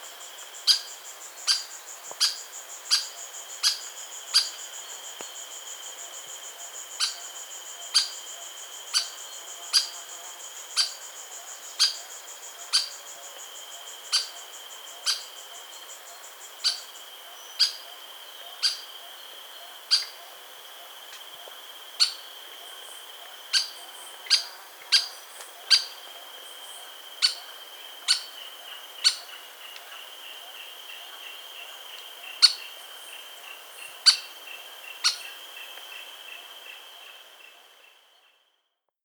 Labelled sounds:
Streaked Flycatcher (Myiodynastes maculatus)
- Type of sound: call
- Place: RNA Arrierito Anqioqueño, Anorí, Antioquia, Colombia
- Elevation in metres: 1600
- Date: 2020-03-09 07:00